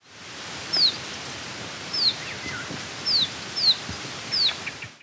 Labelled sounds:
Iberian Chiffchaff (Phylloscopus ibericus)
- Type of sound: call
- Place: Entroncamento da Ribeira da Assêca e Pego do Inferno, Tavira, Faro, Portugal
- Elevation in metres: 10
- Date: 2020-05-26 09:55